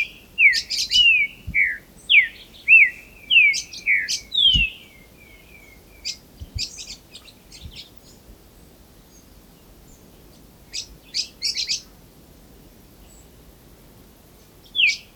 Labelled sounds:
Green-winged Saltator (Saltator similis)
- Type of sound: song